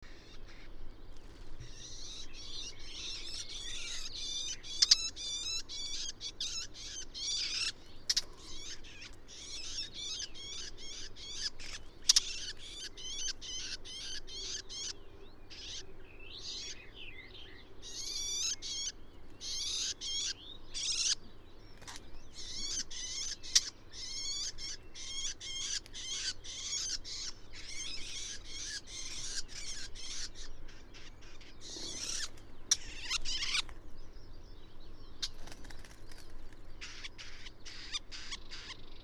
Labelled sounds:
Red-backed Shrike (Lanius collurio)
- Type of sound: call, song
- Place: Mtskheta-Mtianeti, Georgia
- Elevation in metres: 1900
- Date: 2009-05-30 09:30